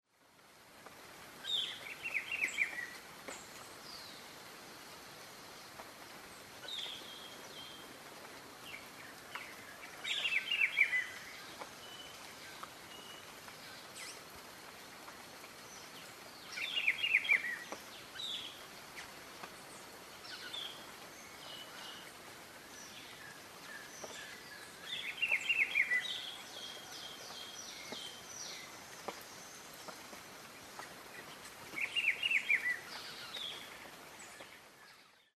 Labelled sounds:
Rufous-browed Peppershrike (Cyclarhis gujanensis)
- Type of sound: song
- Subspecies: virenticeps
- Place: Carretera Nueva Fátima - Portachuelo, Sozoranga, Loja, Ecuador
- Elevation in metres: 1600
- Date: 2011-08-25 08:00